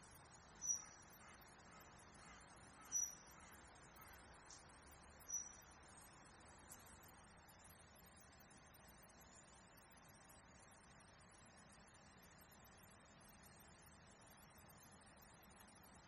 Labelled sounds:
Dunnock (Prunella modularis)
- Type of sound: call